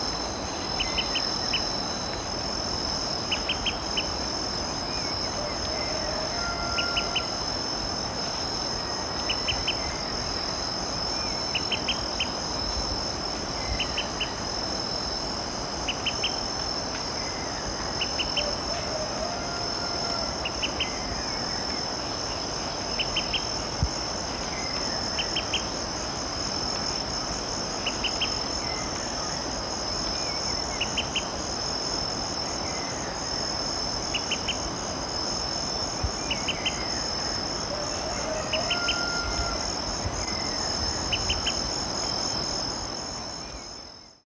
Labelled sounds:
Olive-sided Flycatcher (Contopus cooperi)
- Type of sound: call